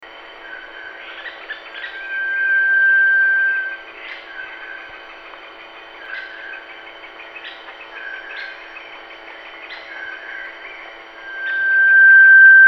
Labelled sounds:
Rail-babbler (Eupetes macrocerus)
- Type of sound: song
- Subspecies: macrocerus
- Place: River trail. Taman Negara, Pahang, Malaysia
- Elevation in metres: 100
- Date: 2010-03-15 10:10
- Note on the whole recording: Same bird as XC310166